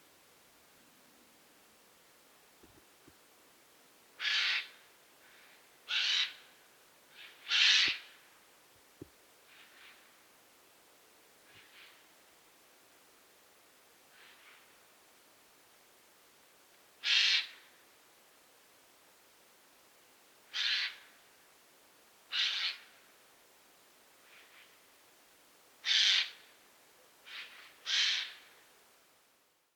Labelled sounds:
Eurasian Jay (Garrulus glandarius)
- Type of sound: call